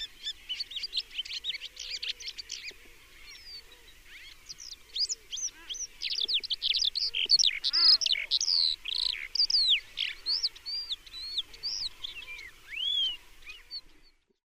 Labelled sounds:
Black Lark (Melanocorypha yeltoniensis)
- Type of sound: song